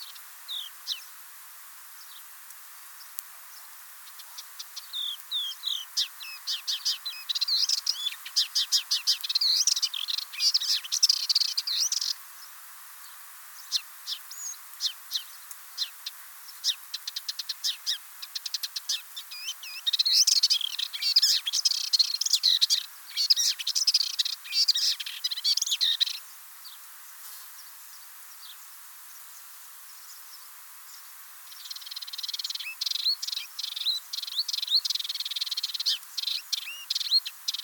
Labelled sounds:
Melodious Warbler (Hippolais polyglotta)